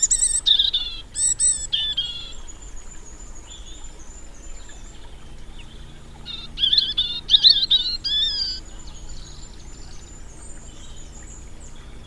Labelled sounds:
European Robin (Erithacus rubecula)
- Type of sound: song